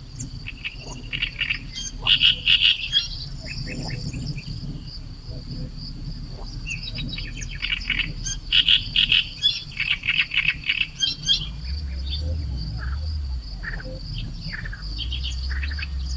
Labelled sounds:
Great Reed Warbler (Acrocephalus arundinaceus)
- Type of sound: song